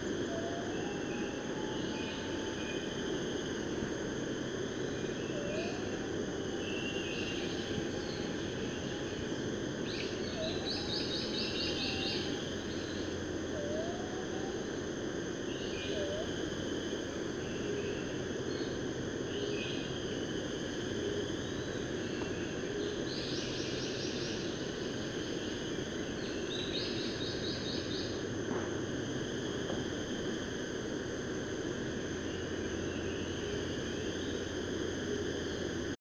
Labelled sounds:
Taiwan Green Pigeon (Treron formosae)
- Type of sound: song